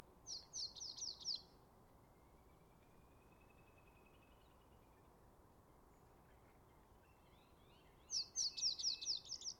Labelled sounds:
Common Reed Bunting (Emberiza schoeniclus)
- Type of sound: song
- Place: Marais d'Harchies (near Bernissart), Hainaut, Wallonia, Belgium
- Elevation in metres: 10
- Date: 2022-03-04 09:45